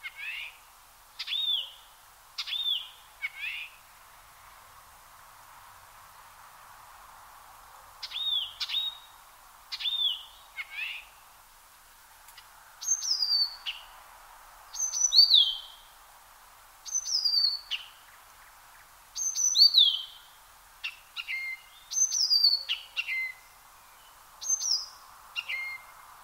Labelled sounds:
Blyth's Reed Warbler (Acrocephalus dumetorum)